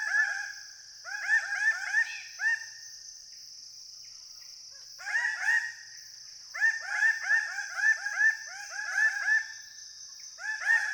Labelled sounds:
Red Bird-of-paradise (Paradisaea rubra)
- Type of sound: song